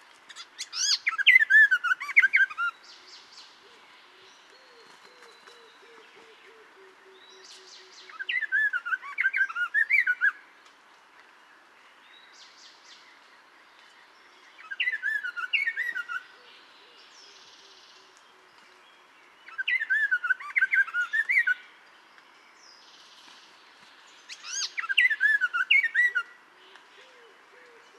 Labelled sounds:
African Hill Babbler (Sylvia abyssinica)